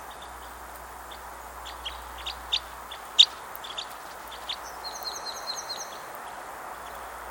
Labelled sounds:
Red Crossbill (Loxia curvirostra)
- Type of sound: flight call, song
- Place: Hov, Uppsala, Uppsala län, Sweden
- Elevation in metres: 30
- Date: 2015-11-03 12:30
- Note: A Little bit of song